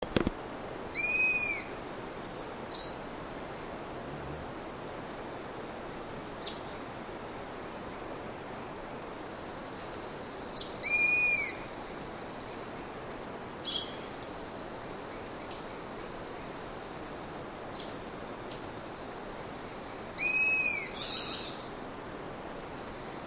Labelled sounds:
Dusky-capped Flycatcher (Myiarchus tuberculifer)
- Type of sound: song
- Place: Pipeline trail to Monopamba, Orito, Putumayo, Colombia
- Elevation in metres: 750
- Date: 2016-07-23 15:00